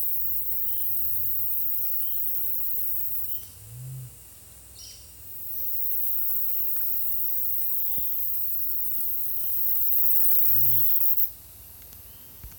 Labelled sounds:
Great Curassow (Crax rubra)
- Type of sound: song